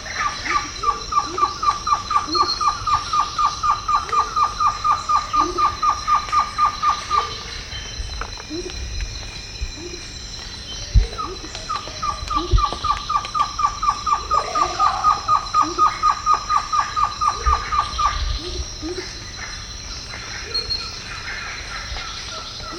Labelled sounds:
Green-backed Trogon (Trogon viridis)
- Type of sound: song